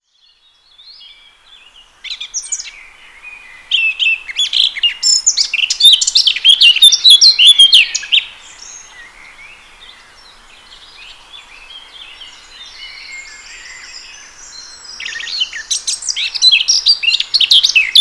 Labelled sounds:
Eurasian Blackcap (Sylvia atricapilla)
- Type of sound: song
- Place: Potters Bar, Herts, United Kingdom
- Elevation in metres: 90
- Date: 2023-05-16 05:44